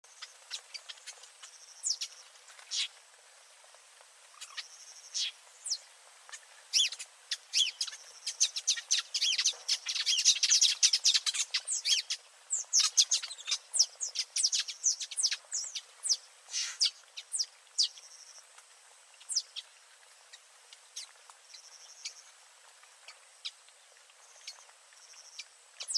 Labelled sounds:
Black-headed Weaver (Ploceus melanocephalus)
- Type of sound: call, song
- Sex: female, male
- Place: brazo del este, sevilla, andalucía, Spain
- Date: 2016-08-13
- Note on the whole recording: Parte 4 de 4. Colonia de cría instalada en un pequeño sauce en una zona de marisma arrocera